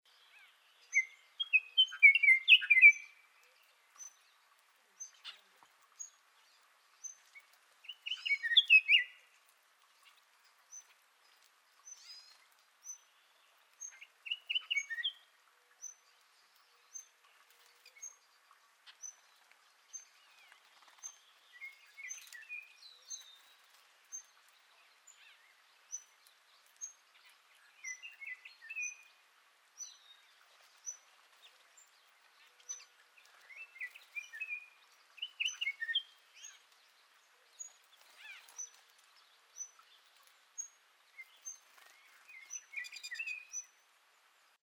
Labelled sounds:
Scott's Oriole (Icterus parisorum)
- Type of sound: call, song
- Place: Portal, Arizona, United States
- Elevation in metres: 1400
- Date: 2009-04-29 12:50